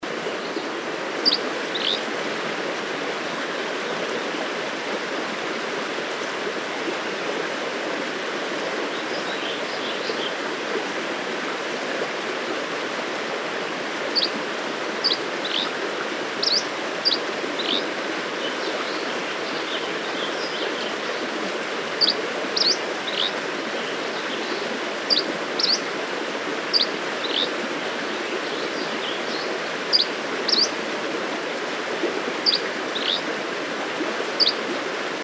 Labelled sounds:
American Dusky Flycatcher (Empidonax oberholseri)
- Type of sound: song
- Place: Goat Creek, Elko County, Nevada, United States
- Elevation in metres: 2000
- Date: 2019-06-12 06:32